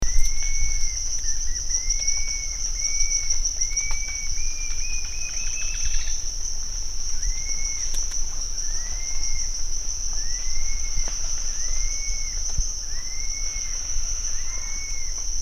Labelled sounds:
Bronzy Jacamar (Galbula leucogastra)
- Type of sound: call
- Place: Margem esquerda do rio Juruena, Fontanilhas, Juína, Mato Grosso, Brazil
- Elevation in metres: 240
- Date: 2012-01-18 09:12